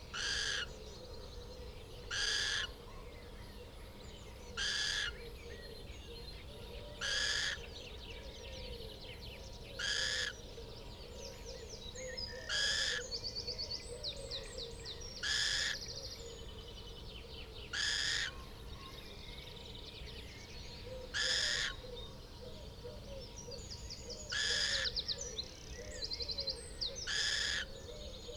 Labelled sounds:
Little Owl (Athene noctua)
- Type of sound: call